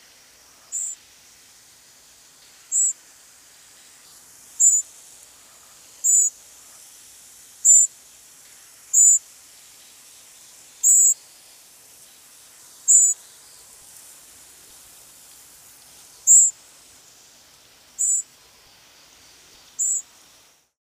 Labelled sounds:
Song Sparrow (Melospiza melodia)
- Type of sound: begging call